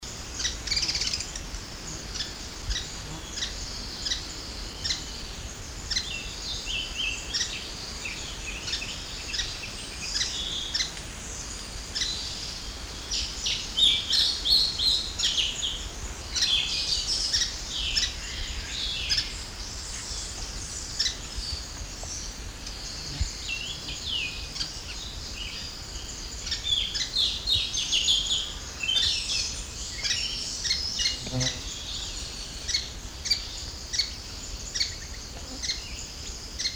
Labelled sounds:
Oustalet's Tyrannulet (Phylloscartes oustaleti)
- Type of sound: call, song
- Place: Boraceia Biological Station, SP state, Brazil
- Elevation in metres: 950
- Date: 1997-12-19 14:21